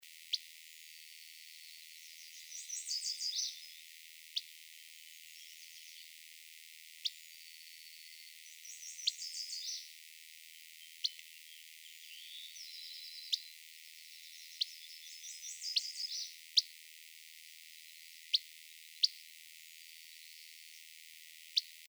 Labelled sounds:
American Grey Flycatcher (Empidonax wrightii)
- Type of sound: call
- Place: San Bernardino National Wildlife Refuge, Cochise County, Arizona, United States
- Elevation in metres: 1100
- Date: 2012-03-28 07:15
- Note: regular call; wintering bird or possibly a migrant (not a breeder)